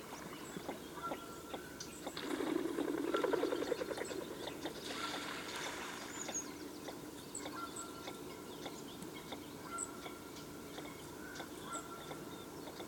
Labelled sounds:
Northern Shoveler (Spatula clypeata)
- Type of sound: call